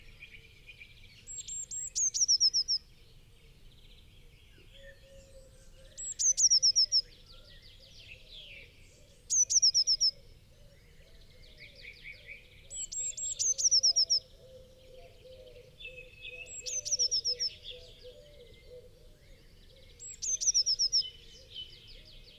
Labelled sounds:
Eurasian Blue Tit (Cyanistes caeruleus)
- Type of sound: song
- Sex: male
- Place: Ryedale District (near Helperthorpe), North Yorkshire, England, United Kingdom
- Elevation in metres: 80
- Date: 2014-04-28 05:23